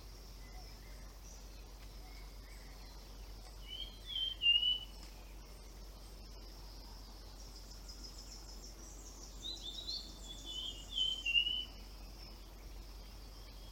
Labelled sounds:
Rusty-fronted Barwing (Actinodura egertoni)
- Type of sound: call